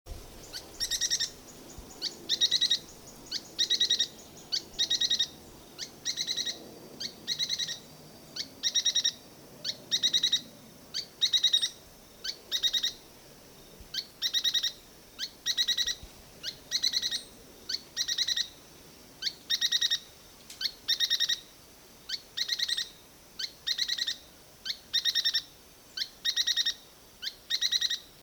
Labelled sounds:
Spix's Spinetail (Synallaxis spixi)
- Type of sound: Song
- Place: Brazil Atibaia, SP, Brazil
- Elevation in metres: 900
- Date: 2012-10-01 17:20